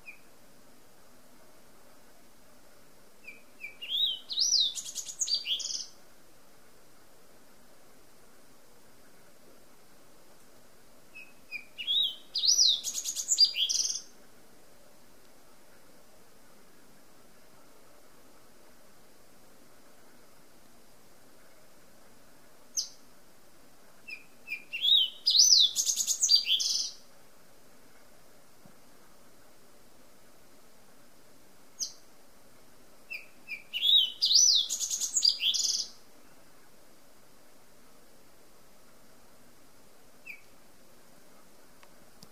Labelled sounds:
Sooty Fox Sparrow (Passerella unalaschcensis)
- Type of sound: song